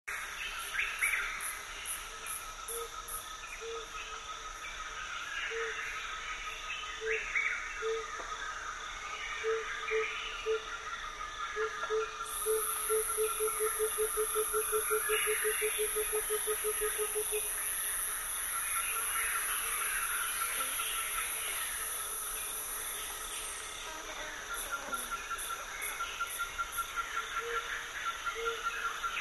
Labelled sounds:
Tambourine Dove (Turtur tympanistria)
- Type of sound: song
- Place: Mabira Forest, Uganda
- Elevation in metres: 1285
- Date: 2015-09-05 07:37